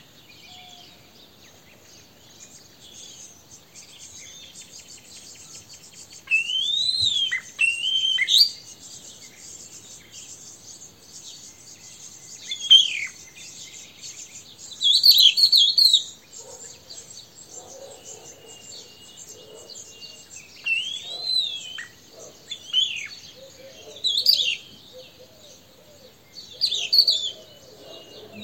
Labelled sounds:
Spotless Starling (Sturnus unicolor)
- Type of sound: song